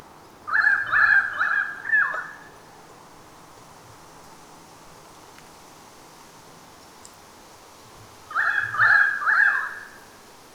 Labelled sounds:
Pied Currawong (Strepera graculina)
- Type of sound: duet, song
- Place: Healesville, Maroondah Reservior, Australia
- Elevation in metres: 140
- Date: 2024-01-27 12:30